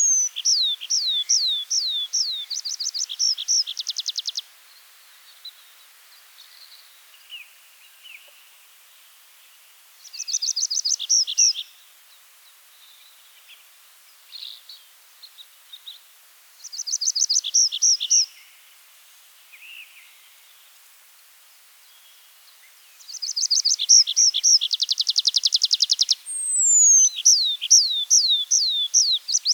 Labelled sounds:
Tree Pipit (Anthus trivialis)
- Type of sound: song